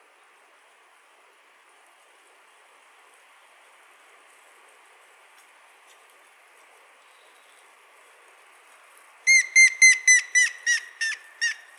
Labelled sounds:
Grey-headed Woodpecker (Picus canus)
- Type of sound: song